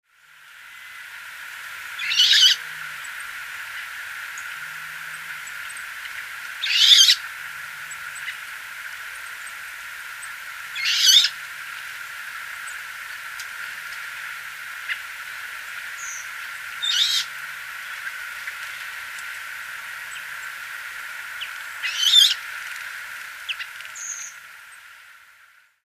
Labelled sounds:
Water Rail (Rallus aquaticus)
- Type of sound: call
- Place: Friedhof der Namenlosen, Duene, Heligoland, Schleswig-Holstein, Germany
- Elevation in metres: 0
- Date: 2012-10-18 08:33
- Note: Migrant bird skulking in an area of dense sea buckthorn. Recording low-frequency filtered to get rid of aircraft-noise. Recording equipment: Sennheiser ME67, sound devices 702